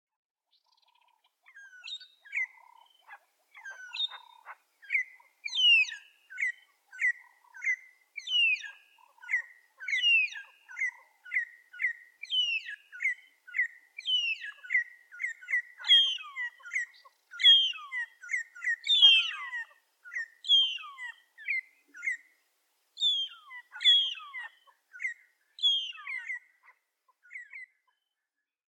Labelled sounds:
Magpie Shrike (Urolestes melanoleucus)
- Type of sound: call
- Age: adult, uncertain
- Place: Pomfret, Bophirima, North West, South Africa
- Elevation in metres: 1100
- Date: 2022-04-12 07:00
- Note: Flock calling from tree to tree